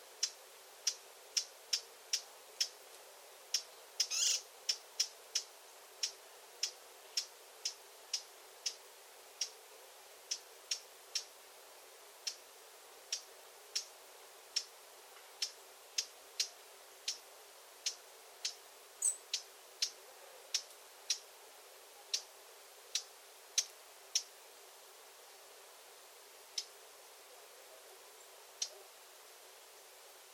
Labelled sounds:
Eurasian Blackcap (Sylvia atricapilla)
- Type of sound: call